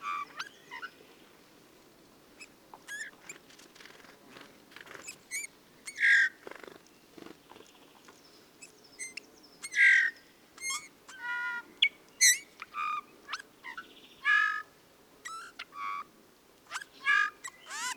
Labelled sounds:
Eurasian Bullfinch (Pyrrhula pyrrhula)
- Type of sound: song